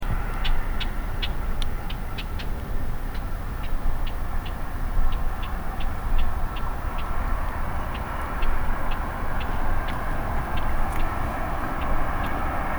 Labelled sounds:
Garden Warbler (Sylvia borin)
- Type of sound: call
- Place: Montenero di bisaccia (near Marina di Montenero), Provincia di Campobasso, Molise, Italy
- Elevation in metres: 0
- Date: 2019-08-14 07:41